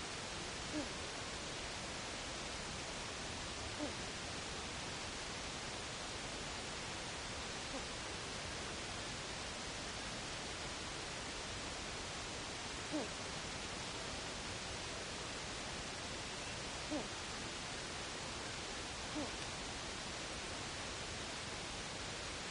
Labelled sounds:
Spruce Grouse (Canachites canadensis)